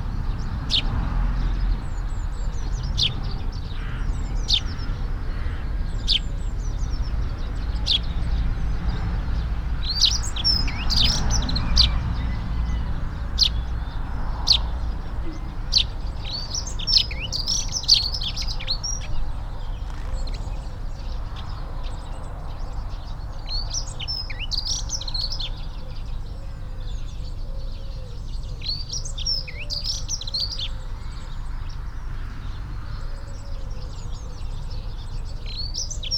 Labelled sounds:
Eurasian Tree Sparrow (Passer montanus)
- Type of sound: call